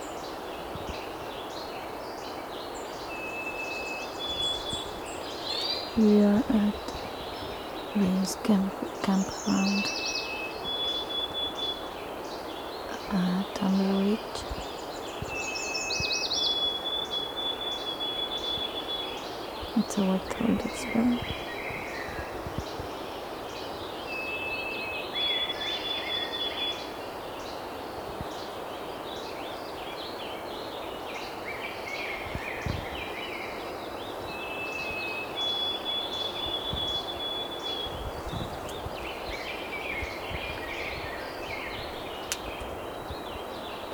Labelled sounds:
White-throated Sparrow (Zonotrichia albicollis)
- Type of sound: song